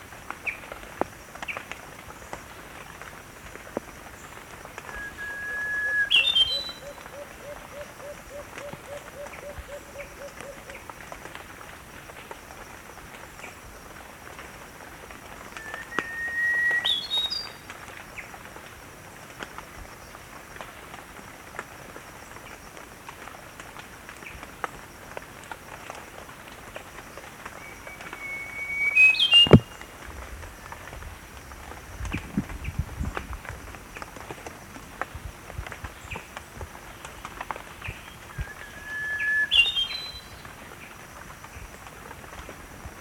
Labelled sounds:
Shade Bush Warbler (Horornis parens)
- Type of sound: song